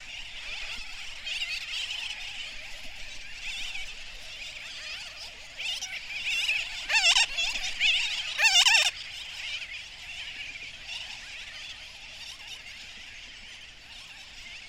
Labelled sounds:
Sooty Tern (Onychoprion fuscatus)
- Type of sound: call
- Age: adult, juvenile
- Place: Bird Island, Seychelles
- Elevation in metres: 0
- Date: 2018-09-17 06:30
- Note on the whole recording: colony calls: adults and begging juv